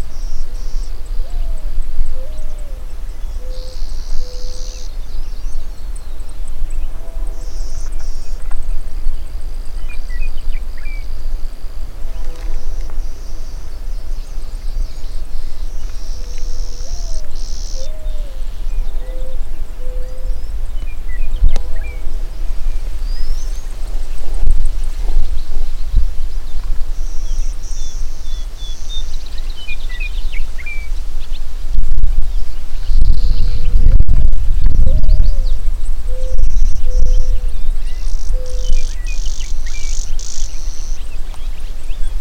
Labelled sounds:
Mourning Dove (Zenaida macroura)
- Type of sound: song